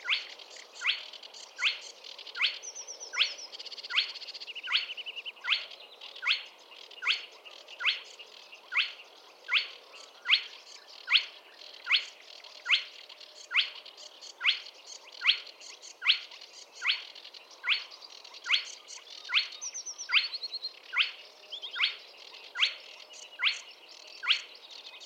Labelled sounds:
Spotted Crake (Porzana porzana)
- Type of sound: song